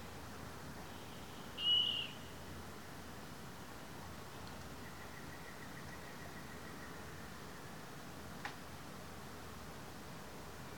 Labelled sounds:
Water Rail (Rallus aquaticus)
- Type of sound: nocturnal flight call